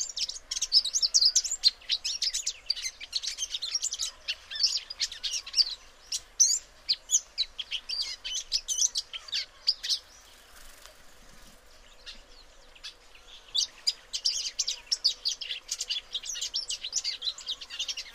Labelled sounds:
African Blue Flycatcher (Elminia longicauda)